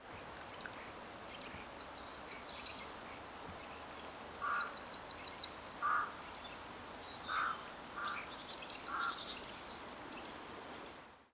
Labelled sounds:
Common Sandpiper (Actitis hypoleucos)
- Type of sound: call, flight call
- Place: Bellefonds, Vienne, Nouvelle-Aquitaine, France
- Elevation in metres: 60
- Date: 2020-08-31 10:00